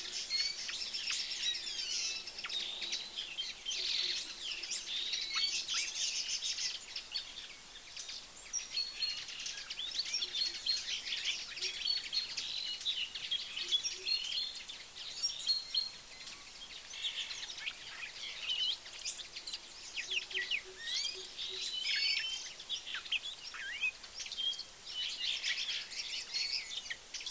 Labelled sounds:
Common Linnet (Linaria cannabina)